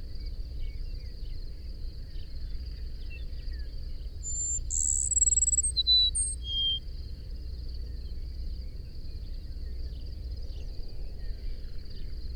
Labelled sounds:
Cassin's Sparrow (Peucaea cassinii)
- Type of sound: song